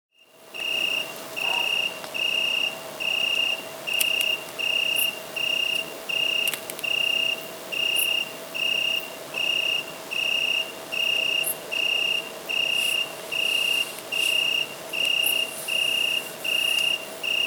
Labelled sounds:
Tree Cricket (Oecanthus pellucens)
- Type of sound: song
- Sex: male
- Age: adult, uncertain
- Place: Vandœuvres, Genève, Genève, Switzerland
- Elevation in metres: 420
- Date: 2019-08-07 01:26